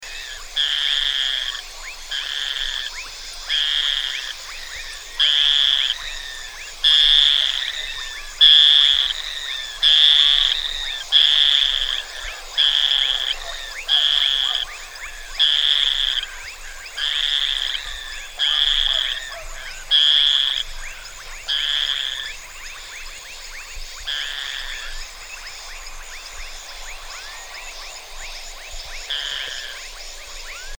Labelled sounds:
Ocellated Crake (Micropygia schomburgkii)
- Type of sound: canto
- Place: Micropygias Place - MD, Porto Velho-RO, Rondônia, Brazil
- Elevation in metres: 100
- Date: 2015-11-08 18:10
- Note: habitat:Amazônia - Campo aberto; recorder:Sony PCM-M10; microphone:Sennheiser ME-066; volume setting:6.; weather:Ensolarado